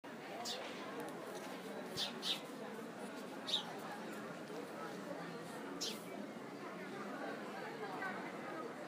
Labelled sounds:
House Sparrow (Passer domesticus)
- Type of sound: call
- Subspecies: domesticus
- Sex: male
- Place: Epidavros, Peloponnese, Peloponnisos Dytiki Ellada ke Ionio, Greece
- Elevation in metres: 320
- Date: 2017-03-22 11:30